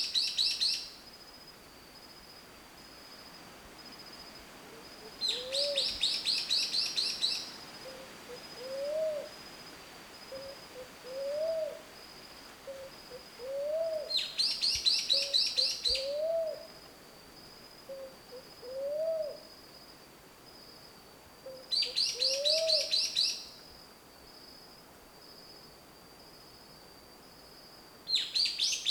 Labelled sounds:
Brown-eared Bulbul (Hypsipetes amaurotis)
- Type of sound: call